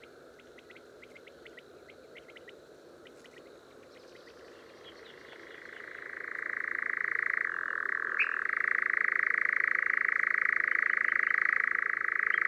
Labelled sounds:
European Nightjar (Caprimulgus europaeus)
- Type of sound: song